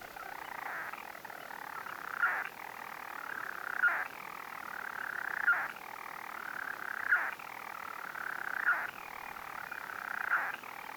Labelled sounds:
European Storm Petrel (Hydrobates pelagicus)
- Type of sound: call